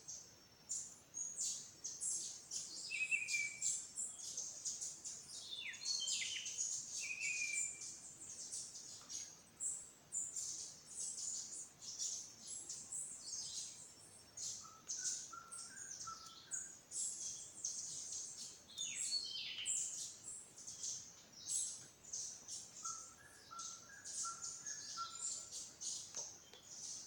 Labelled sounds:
Tawny-crested Tanager (Tachyphonus delatrii)
- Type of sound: song